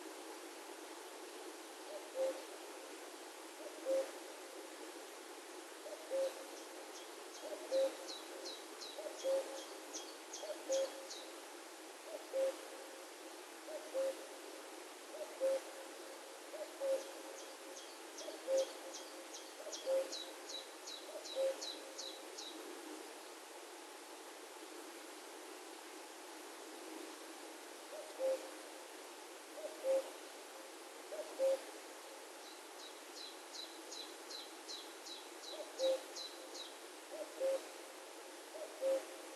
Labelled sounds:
Common Cuckoo (Cuculus canorus)
- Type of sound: song